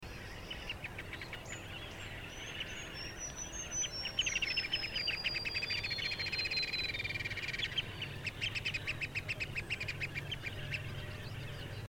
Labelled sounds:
Sharp-tailed Grass Tyrant (Culicivora caudacuta)
- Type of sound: song
- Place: Andrelândia, Minas Gerais, Brazil
- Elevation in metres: 1050
- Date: 2013-10-09 06:08